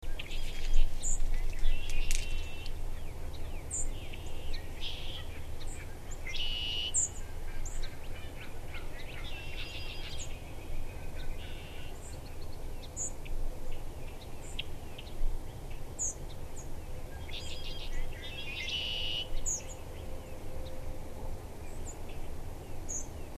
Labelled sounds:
Swamp Sparrow (Melospiza georgiana)
- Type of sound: flight call
- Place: Taylor's Refuge, Cinnaminson, NJ, United States
- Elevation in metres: 0
- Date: 2012-02-04 08:00